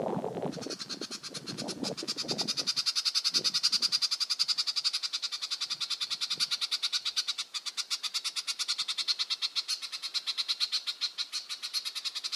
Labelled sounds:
Yemen Warbler (Curruca buryi)
- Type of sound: alarm call
- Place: Bihan, Abha, Aseer Province, Saudi Arabia
- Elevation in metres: 2700
- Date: 2020-01-11 09:00
- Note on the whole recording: Lured in by pishing; not sure if the sharp, high pitched call at the end came from the warbler or not; used high-pass filter to improve original recording